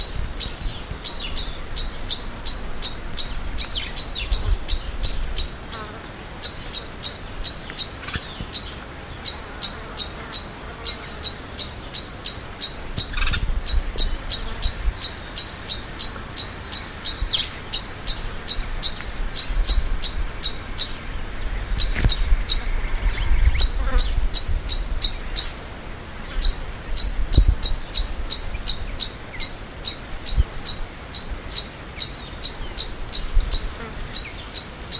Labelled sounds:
Tawny-flanked Prinia (Prinia subflava)
- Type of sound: song
- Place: Blue Crane Route Local Municipality, Western District, Eastern Cape, South Africa
- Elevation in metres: 600
- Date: 2019-12-25 10:30